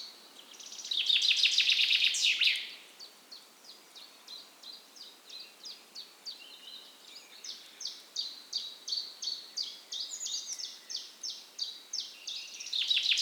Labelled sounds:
Common Chaffinch (Fringilla coelebs)
- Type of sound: song